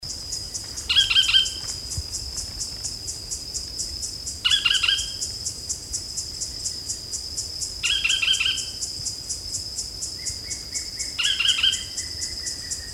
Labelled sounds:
White-eyed Foliage-gleaner (Automolus leucophthalmus)
- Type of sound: song
- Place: Misiones: Macuco Trail, PN Cataratas del Iguazú, Argentina
- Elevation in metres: 188
- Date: 2019-01-19 07:03